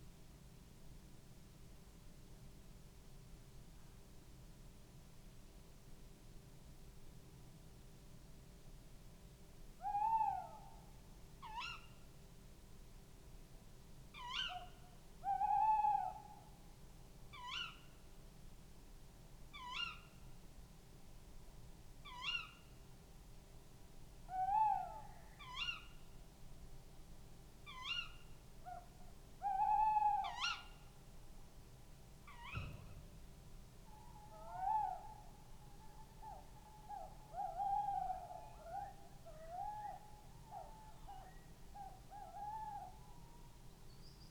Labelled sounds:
Tawny Owl (Strix aluco)